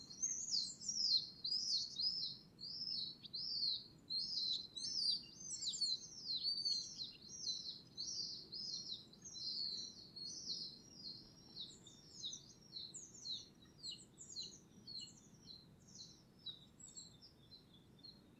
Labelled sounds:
Western Marsh Harrier (Circus aeruginosus)
- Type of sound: begging call
- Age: nestling
- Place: Scharmützelsee (near Diensdorf-Radlow), Brandenburg, Germany
- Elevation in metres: 40
- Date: 2021-07-26 08:40
- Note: I saw the adult birds